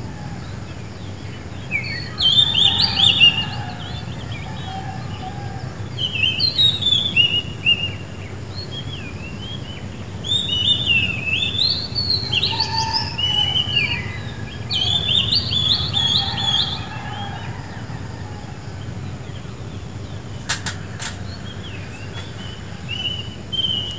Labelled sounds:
Philippine Magpie-Robin (Copsychus mindanensis)